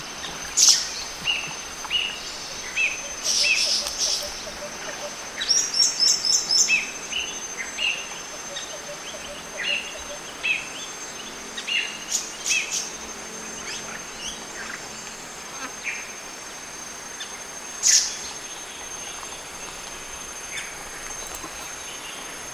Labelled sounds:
Streaked Bulbul (Ixos malaccensis)
- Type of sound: song
- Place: Ulu Guar, Kuala Kangsar, Manong, Perak, Malaysia
- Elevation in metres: 550
- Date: 2013-08-31 10:30
- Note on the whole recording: Several birds foraging at the edge of a clearing. Several species were attracted to a fruit tree here